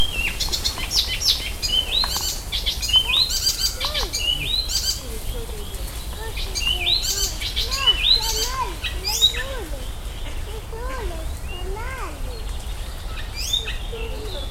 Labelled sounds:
Icterine Warbler (Hippolais icterina)
- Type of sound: song
- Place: Palangos miesto savivaldybė (near Palanga), Palangos miesto savivaldybė, Klaipėda County, Lithuania
- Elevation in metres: 10
- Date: 2014-06-06 12:49
- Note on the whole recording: In medium level to canopy, woodland, some conifers mixed with many other tress such as birch, oak, ash?, etc